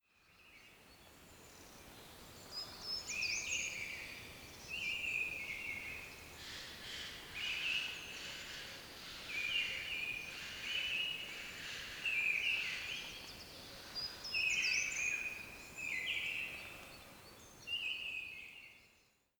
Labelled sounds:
Short-toed Treecreeper (Certhia brachydactyla)
- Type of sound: song
- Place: Naturpark Stromberg-Heuchelberg, Baden-Württemberg, Germany
- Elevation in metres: 380
- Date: 2017-02-18 11:45